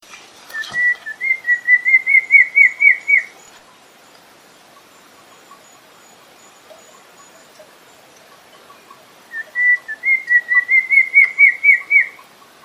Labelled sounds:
White-browed Antpitta (Hylopezus ochroleucus)
- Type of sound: song
- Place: Araripe, Ceara, Brazil
- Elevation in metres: 800
- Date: 2019-01-07 16:26